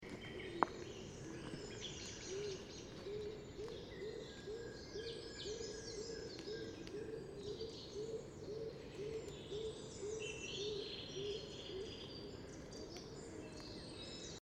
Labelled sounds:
Stock Dove (Columba oenas)
- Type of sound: song
- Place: London Borough of Haringey (near London), Greater London, England, United Kingdom
- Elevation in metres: 80
- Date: 2019-02-23 07:00
- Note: odd song